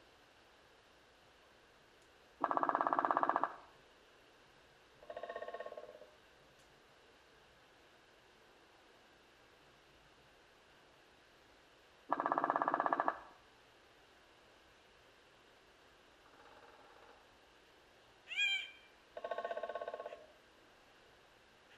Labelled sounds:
Acorn Woodpecker (Melanerpes formicivorus)